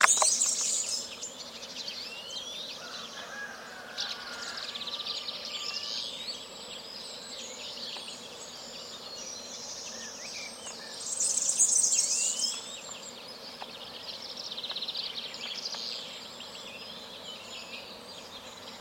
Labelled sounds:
European Serin (Serinus serinus)
- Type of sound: song
- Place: Karlsruhe (near Eggenstein-Leopoldshafen), Karlsruhe, Baden-Württemberg, Germany
- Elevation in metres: 100
- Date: 2015-06-20 06:30